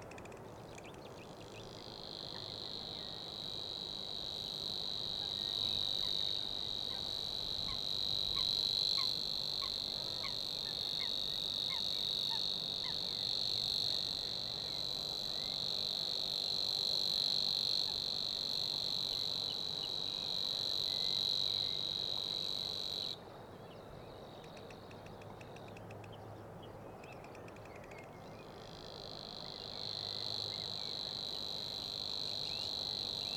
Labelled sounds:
Savi's Warbler (Locustella luscinioides)
- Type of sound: song